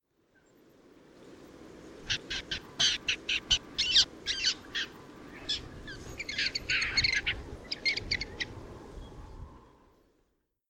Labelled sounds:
Little Gull (Hydrocoloeus minutus)
- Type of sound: flight call
- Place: Tacumshin Lake (East End), County Wexford, Ireland
- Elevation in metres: 0
- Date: 2022-04-25 16:30